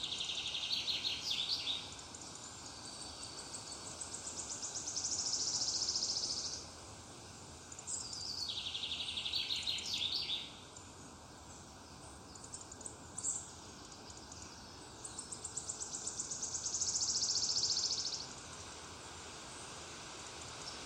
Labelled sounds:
Wood Warbler (Phylloscopus sibilatrix)
- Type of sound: song